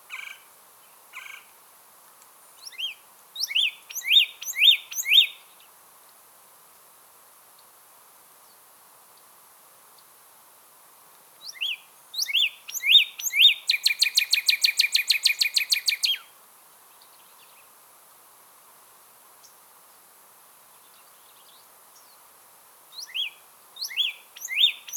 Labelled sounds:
Northern Cardinal (Cardinalis cardinalis)
- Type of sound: song